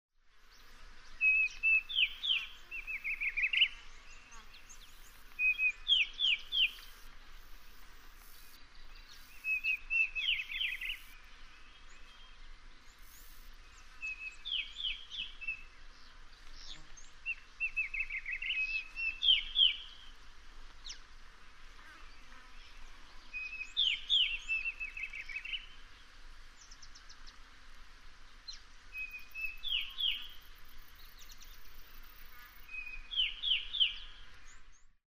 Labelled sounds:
Brown-backed Scrub Robin (Cercotrichas hartlaubi)
- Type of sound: song
- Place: Masindi farmland, Uganda
- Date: 2022-06-18 16:00